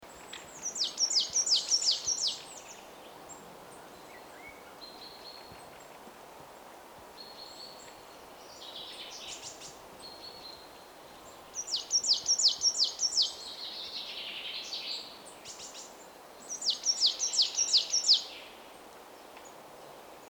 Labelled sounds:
Coal Tit (Periparus ater)
- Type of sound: song
- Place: Lheebroekerzand, Drenthe, Netherlands
- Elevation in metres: 10
- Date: 2009-03-11